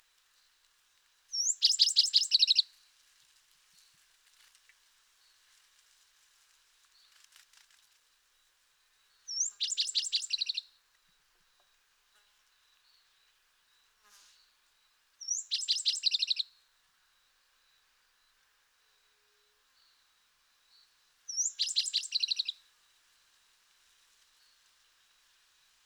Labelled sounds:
Oaxaca Sparrow (Aimophila notosticta)
- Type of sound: song
- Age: adult
- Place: San Augustin Etla, camino al bosque, Mexico
- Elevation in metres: 1900
- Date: 2020-08-18 10:00